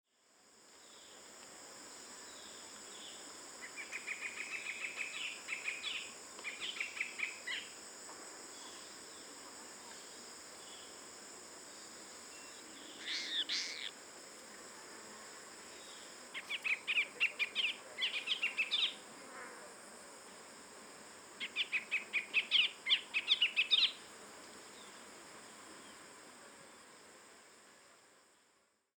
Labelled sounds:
Rufous-bellied Triller (Lalage aurea)
- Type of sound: song
- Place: Lolobata National Park, Binagara Halmahera, Indonesia
- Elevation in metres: 190
- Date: 2015-01-06 09:13